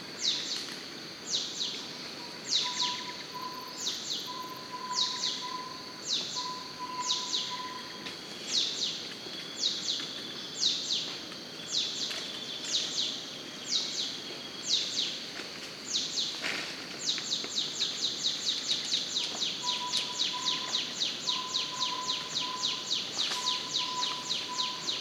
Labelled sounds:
Mountain Bulbul (Ixos mcclellandii)
- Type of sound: call